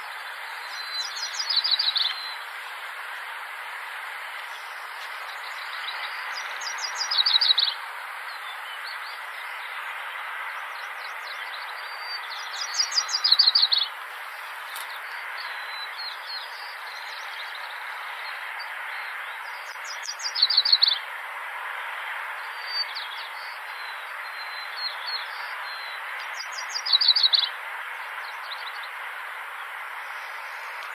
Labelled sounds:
MacGillivray's Warbler (Geothlypis tolmiei)
- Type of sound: song